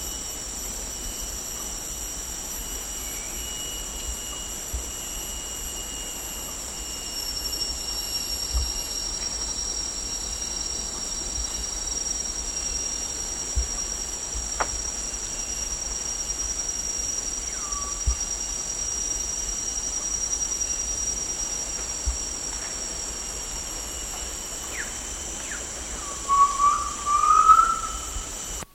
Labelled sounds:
Bornean Peacock-Pheasant (Polyplectron schleiermacheri)
- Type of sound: song